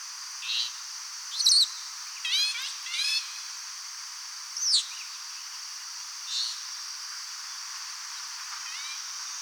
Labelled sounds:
Brown-headed Parrot (Poicephalus cryptoxanthus)
- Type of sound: call
- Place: Pemba North, Ngezi Forest edge, Tanzania
- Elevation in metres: 35
- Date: 2021-01-17 10:01